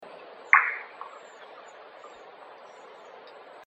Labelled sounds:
Arfak Astrapia (Astrapia nigra)
- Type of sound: call
- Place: Arfak Mountains, Indonesia
- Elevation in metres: 1600
- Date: 2009-08-10